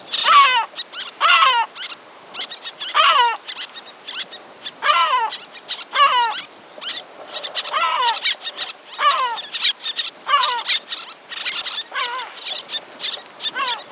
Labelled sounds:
Yellow-legged Gull (Larus michahellis)
- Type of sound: flight call
- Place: Saintes-Maries-de-la-Mer, Bouches-du-Rhône, Provence-Alpes-Côte d'Azur, France
- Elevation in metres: 0
- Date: 2017-05-26 14:00